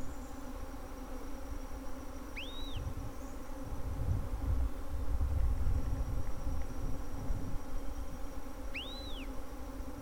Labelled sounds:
Long-tailed Tyrant (Colonia colonus)
- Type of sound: song